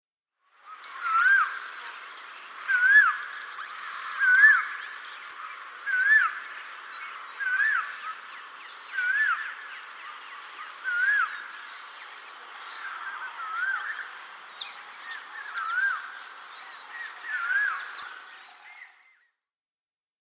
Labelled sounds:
Asian Koel (Eudynamys scolopaceus)
- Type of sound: song
- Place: Chitwan National Park, Nepal
- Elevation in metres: 200
- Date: 2012-04-10 17:00